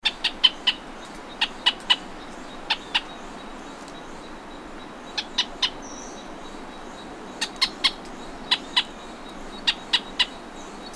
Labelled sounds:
Pinto's Spinetail (Synallaxis infuscata)
- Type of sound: canto
- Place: Mata do Pau Ferro, Areia-PB, Paraíba, Brazil
- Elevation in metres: 555
- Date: 2014-12-20 08:45